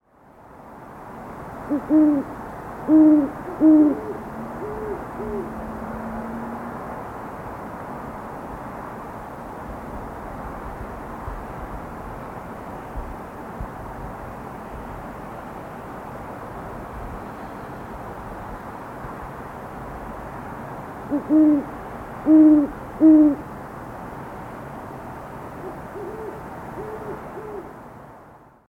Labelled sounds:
Great Horned Owl (Bubo virginianus)
- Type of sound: song
- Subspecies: pallescens
- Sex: male
- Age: adult
- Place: Seneca St, Tucson, Pima County, Arizona, United States
- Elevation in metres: 750
- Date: 2022-12-08 23:00
- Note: Male calling from atop a utility pole. Female can be heard off-mic